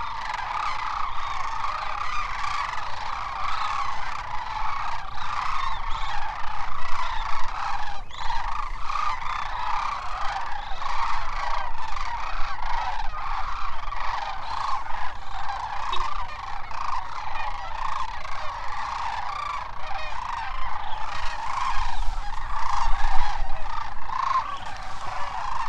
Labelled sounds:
Sandhill Crane (Antigone canadensis)